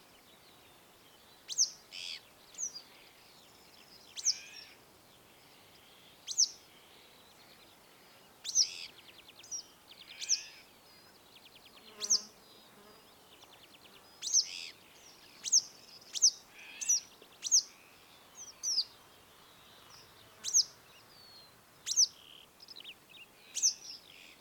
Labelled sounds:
Western Yellow Wagtail (Motacilla flava)
- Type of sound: alarm call
- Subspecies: flava
- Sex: female, male
- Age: adult
- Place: Gmina Kościan (near Łagiewniki), Kościan County, Greater Poland Voivodeship, Poland
- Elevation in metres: 70
- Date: 2022-06-12 11:57
- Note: Tree line and shrubs along a bypath in a meadows complex in a small river valley. Pair adult, one with a food. Third bird approach. Calls from a poplar top and in flight. The same birds as on XC818879. No edit